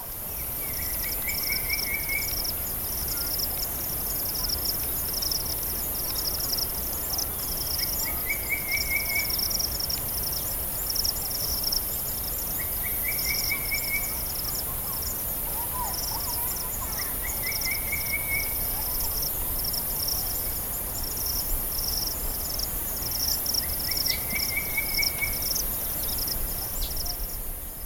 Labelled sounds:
Orange-breasted Bushshrike (Chlorophoneus sulfureopectus)
- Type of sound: song
- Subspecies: similis
- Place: Pioneer Lodge, Lusaka, Zambia
- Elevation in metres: 1200
- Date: 2013-03-03 07:30